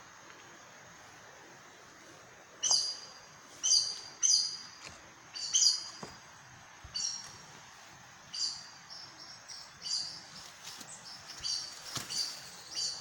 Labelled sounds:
Collared Aracari (Pteroglossus torquatus)
- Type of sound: song